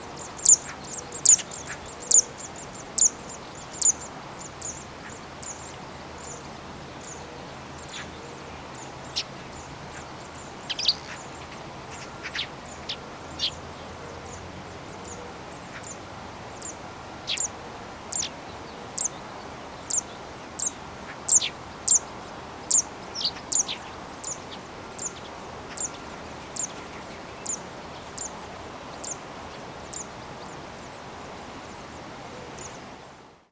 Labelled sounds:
Zitting Cisticola (Cisticola juncidis)
- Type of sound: flight call